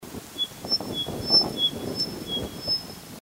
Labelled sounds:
Upland Pipit (Anthus sylvanus)
- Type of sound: song
- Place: Cheer Pheasant overlook, Pangot, Uttarakhand, India
- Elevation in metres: 2200
- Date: 2011-03-02
- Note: Very odd song for a pipit